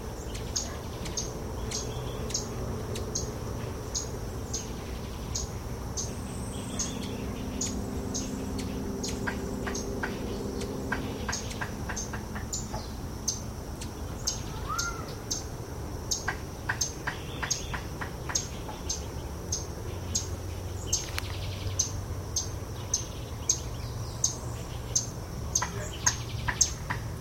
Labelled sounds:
Tropical Parula (Setophaga pitiayumi)
- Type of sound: call
- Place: Carretera hacia laguna El Pedregal, Honduras
- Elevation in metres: 1500
- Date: 2019-07-15 07:30